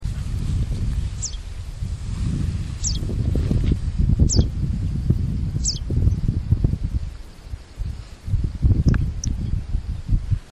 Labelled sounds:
Yellowish Pipit (Anthus lutescens)
- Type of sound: call
- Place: PARNA da Lagoa do Peixe, Tavares, Rio Grande do Sul, Brazil
- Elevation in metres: 0
- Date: 2011-09-22 08:00